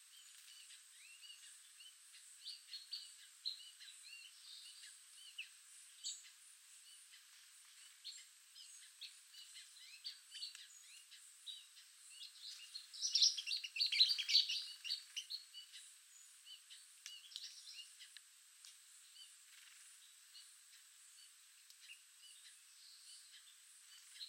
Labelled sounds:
Northern Tufted Flycatcher (Mitrephanes phaeocercus)
- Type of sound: call